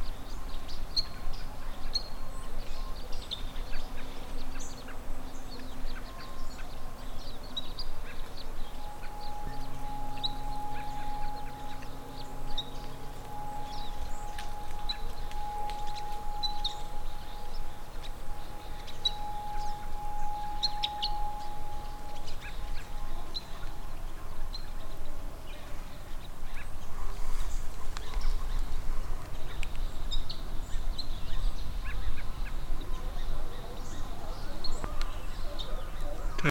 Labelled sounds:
Red Crossbill (Loxia curvirostra)
- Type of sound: call